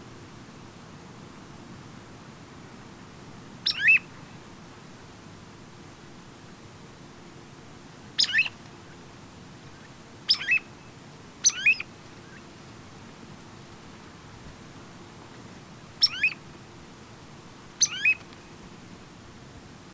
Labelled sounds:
Groove-billed Ani (Crotophaga sulcirostris)
- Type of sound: call